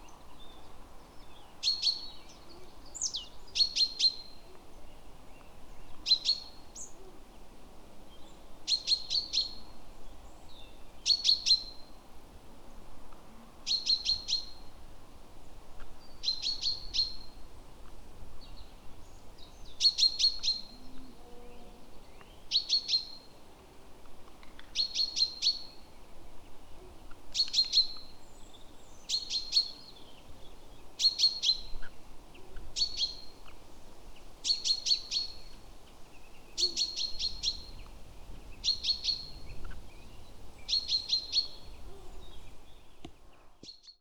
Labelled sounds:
Great Tit (Parus major)
- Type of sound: call